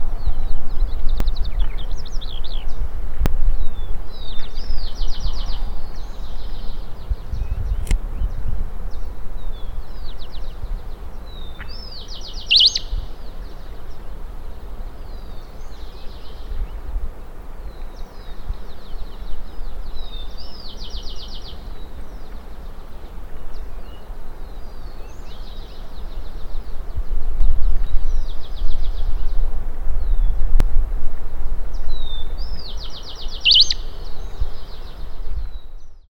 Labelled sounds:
Andean Tinamou (Nothoprocta pentlandii)
- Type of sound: song